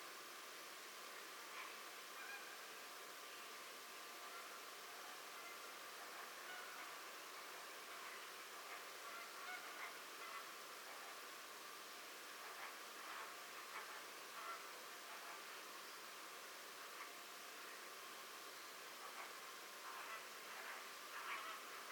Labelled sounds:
Greater Flamingo (Phoenicopterus roseus)
- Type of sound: nocturnal flight call
- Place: Plaça Vila VNG - Catalunya, Spain
- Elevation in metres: 20
- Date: 2021-04-25 01:25